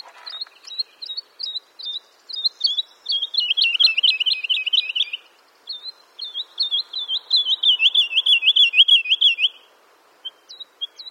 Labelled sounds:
Woodlark (Lullula arborea)
- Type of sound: song